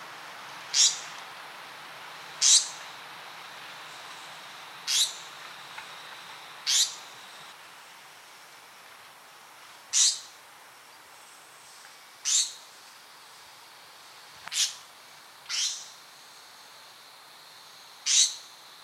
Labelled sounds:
Black-cheeked Gnateater (Conopophaga melanops)
- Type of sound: call